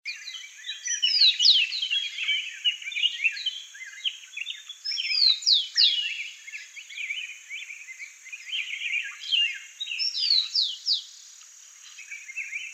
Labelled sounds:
Rufous-collared Sparrow (Zonotrichia capensis)
- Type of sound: song
- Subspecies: septentrionalis
- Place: Campamento El Triunfo, Chiapas, Mexico
- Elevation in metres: 1900
- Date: 2015-03-26 08:04
- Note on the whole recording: in clearing of El Campamento; interval shortened at 0:50